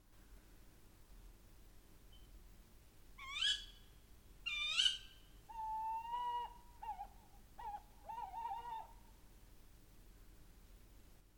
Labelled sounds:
Tawny Owl (Strix aluco)
- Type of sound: call
- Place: Great Britain (near Kites Hardwick), Warwickshire, England, United Kingdom
- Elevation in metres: 70
- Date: 2020-04-09 04:00